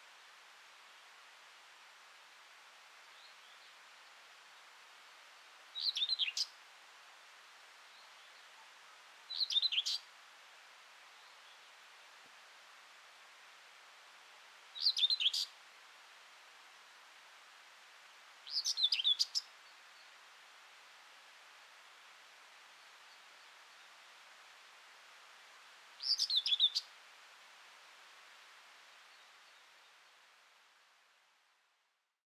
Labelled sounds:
Common Whitethroat (Curruca communis)
- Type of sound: song